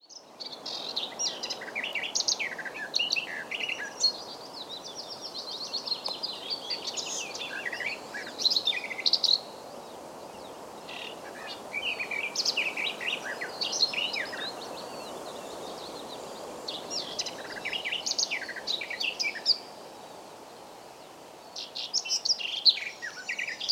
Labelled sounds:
Garden Warbler (Sylvia borin)
- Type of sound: song
- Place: Totengedenkstätte des Rhönklubs e.V. (near Oberelsbach), Unterfranken, Bayern, Germany
- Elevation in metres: 900
- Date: 2020-06-12 06:30